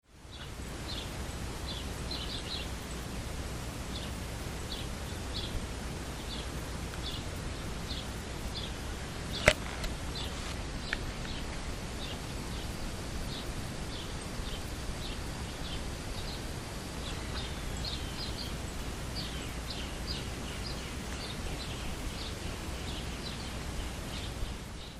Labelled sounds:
House Sparrow (Passer domesticus)
- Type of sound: call
- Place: Banhado do Maçarico region, Rio Grande, Rio Grande do Sul, Brazil
- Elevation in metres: 8
- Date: 2011-06-18 9:00
- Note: In eucalyptus grove near house